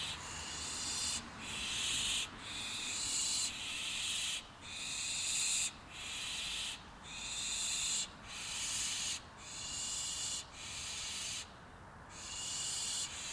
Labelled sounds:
Western Barn Owl (Tyto alba)